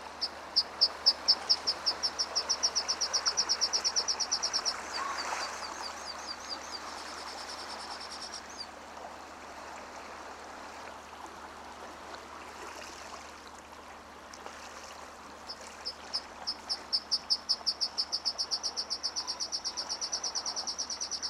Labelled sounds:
European Rock Pipit (Anthus petrosus)
- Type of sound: song